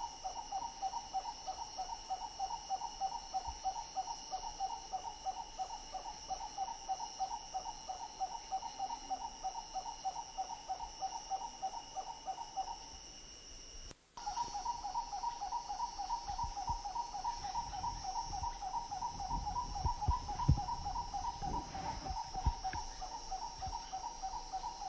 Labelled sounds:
Spot-winged Wood Quail (Odontophorus capueira)
- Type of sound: call